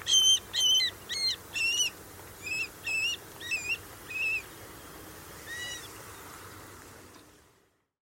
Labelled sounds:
Water Rail (Rallus aquaticus)
- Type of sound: alarm call
- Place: PN Ria Formosa--Quinta do Lago--Salinas, Portugal
- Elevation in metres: 0
- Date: 2022-08-26 08:55